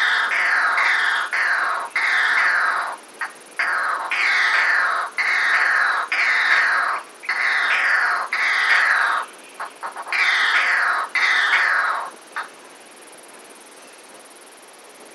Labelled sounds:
Plain Bush-hen (Amaurornis olivacea)
- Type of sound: song